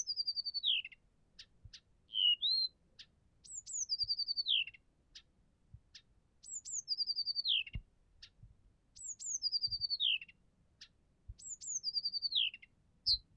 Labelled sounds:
Blyth's Reed Warbler (Acrocephalus dumetorum)
- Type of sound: song